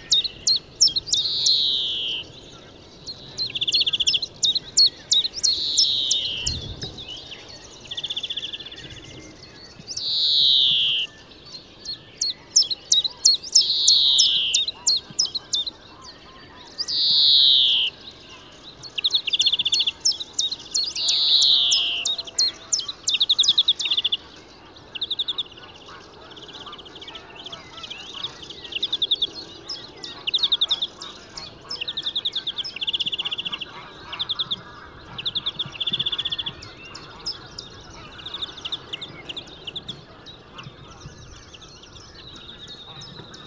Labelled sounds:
European Greenfinch (Chloris chloris)
- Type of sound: song